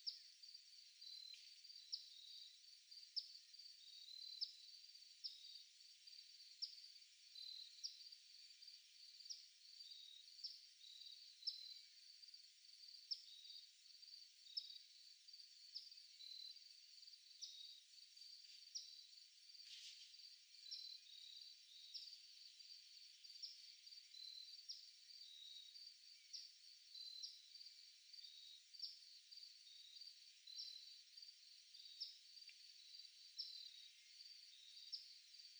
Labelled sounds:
Eastern Phoebe (Sayornis phoebe)
- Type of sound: call